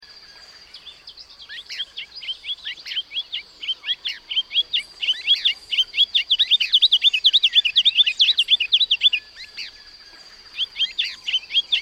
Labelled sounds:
Chiriqui Yellowthroat (Geothlypis chiriquensis)
- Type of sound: song
- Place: San Joaquin Marsh, San Vito, Puntarenas, Costa Rica
- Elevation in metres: 950
- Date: 2012-03-02 06:30
- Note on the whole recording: song in response to playback from a male bird sitting at the top of some tall grass along the flooded margins of a large pond